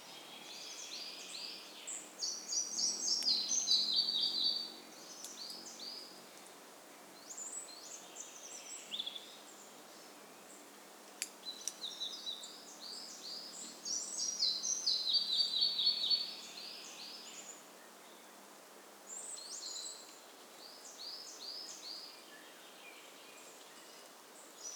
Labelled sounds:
Red-breasted Flycatcher (Ficedula parva)
- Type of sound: song